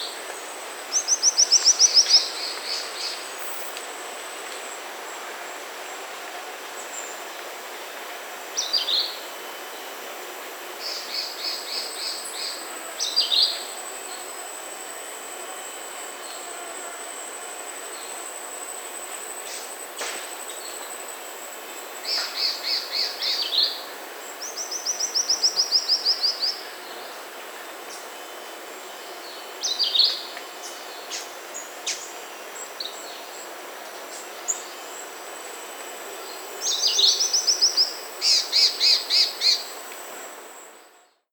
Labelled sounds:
White-browed Gnatcatcher (Polioptila bilineata)
- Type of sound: song
- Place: Pipeline Road, Colon, Panama
- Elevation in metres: 100
- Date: 2019-02-01 08:30
- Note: same ind. as XC454532, most likely this species